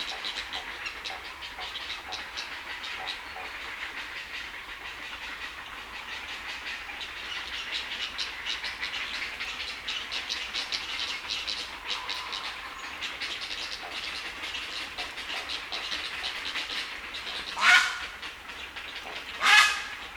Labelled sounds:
Grey Heron (Ardea cinerea)